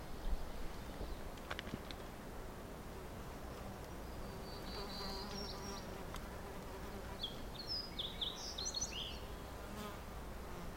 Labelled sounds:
Slate-colored Fox Sparrow (Passerella schistacea)
- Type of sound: song
- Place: Glacier National Park, Flathead County, Montana, United States
- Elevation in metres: 1700
- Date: 2014-07-16 13:32